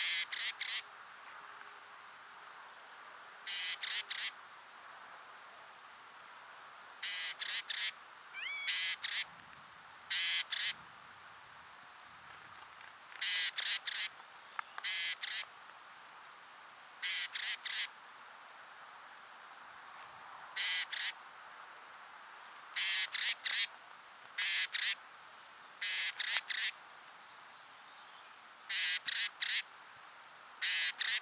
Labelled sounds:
Grey-backed Cisticola (Cisticola subruficapilla)
- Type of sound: call